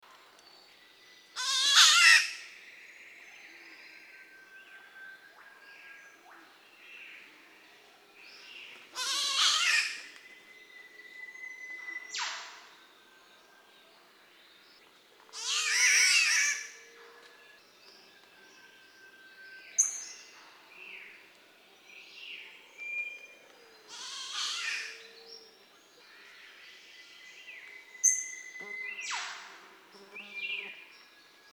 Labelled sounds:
Black-eared Catbird (Ailuroedus melanotis)
- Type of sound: Contact call and Call
- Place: Lake Eacham, Atherton Tableland Qld, Australia
- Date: 2011-12-25 05:53